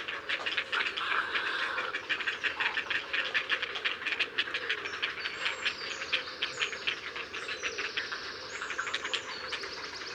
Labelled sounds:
Grey Heron (Ardea cinerea)
- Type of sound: call